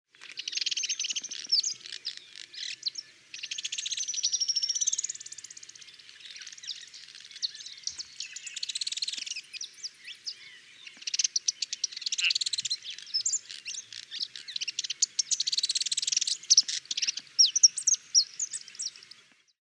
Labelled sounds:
Stripe-crowned Spinetail (Cranioleuca pyrrhophia)
- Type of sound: twittering
- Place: Lake south of Santa Laura pass, Salta, Argentina
- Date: 2013-10-15 16:00